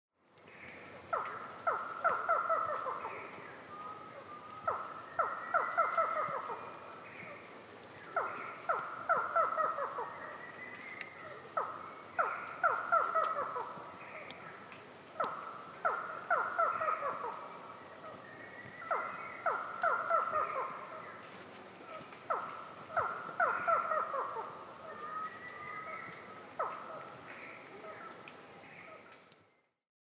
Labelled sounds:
Barred Forest Falcon (Micrastur ruficollis)
- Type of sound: song
- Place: Estrada da Mineradora Sinop, Mato Grosso, Brazil
- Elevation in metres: 320
- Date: 2016-07-31 06:00